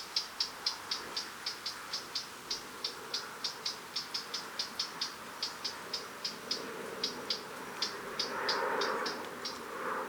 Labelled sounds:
Eurasian Blackcap (Sylvia atricapilla)